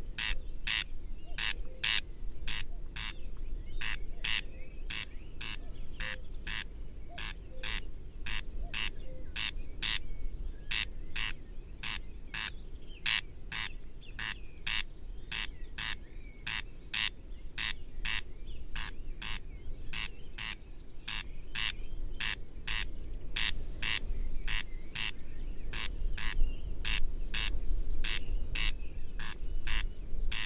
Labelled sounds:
Corn Crake (Crex crex)
- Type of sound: song